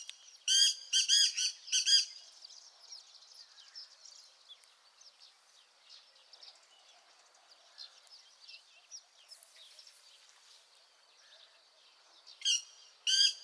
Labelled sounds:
Black Francolin (Francolinus francolinus)
- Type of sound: song
- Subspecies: francolinus
- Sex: male
- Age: adult
- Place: Nizip, Gaziantep, Turkey
- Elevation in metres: 340
- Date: 2023-05-11 08:00